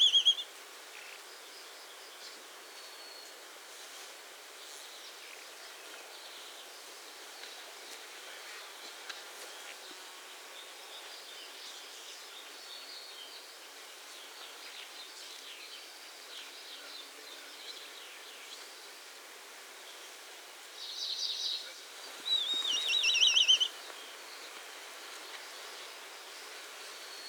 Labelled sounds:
Black Kite (Milvus migrans)
- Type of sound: begging call